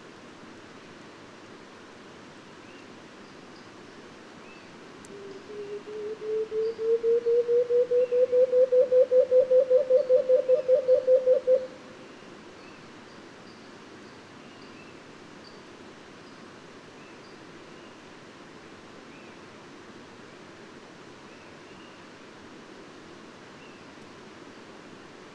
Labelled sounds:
Chestnut-throated Huet-huet (Pteroptochos castaneus)
- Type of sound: song